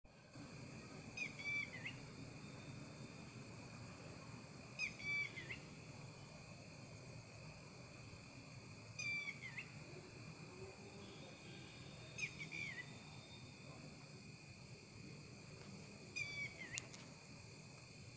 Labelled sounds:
Red-wattled Lapwing (Vanellus indicus)
- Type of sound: call
- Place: Bengaluru, Bangalore Urban, Karnataka, India
- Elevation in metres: 900
- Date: 2018-10-22 21:30
- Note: Heard from my balcony at Bangalore India